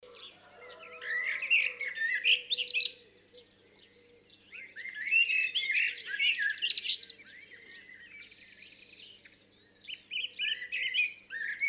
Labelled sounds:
Common Blackbird (Turdus merula)
- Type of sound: song
- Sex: male
- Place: Ryedale District (near Helperthorpe), North Yorkshire, England, United Kingdom
- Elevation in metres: 80
- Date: 2013-06-04 04:25
- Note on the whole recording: Blackbird song soundscape ... open mics on the end of a landing net pole ... not filtered